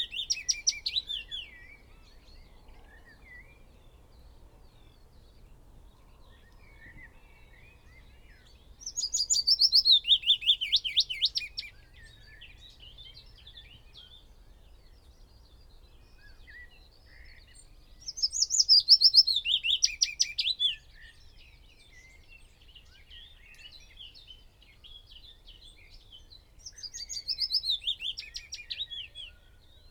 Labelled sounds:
Willow Warbler (Phylloscopus trochilus)
- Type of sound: song